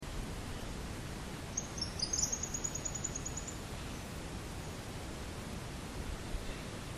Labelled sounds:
Cattle Tyrant (Machetornis rixosa)
- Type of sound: song
- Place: Banhado do Maçarico region, Rio Grande, Rio Grande do Sul, Brazil
- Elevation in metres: 18
- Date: 2012-05-09 08:00
- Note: Pairs in territorial advertisement; in eucalyptus grove in grassland-wetland mosaic